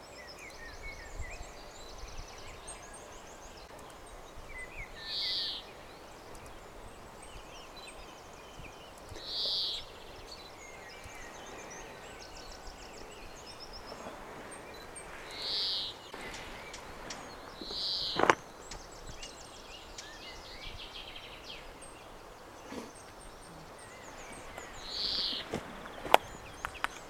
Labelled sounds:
European Greenfinch (Chloris chloris)